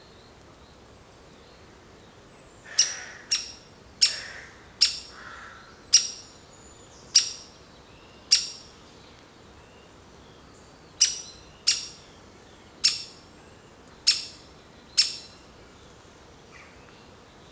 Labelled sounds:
Great Spotted Woodpecker (Dendrocopos major)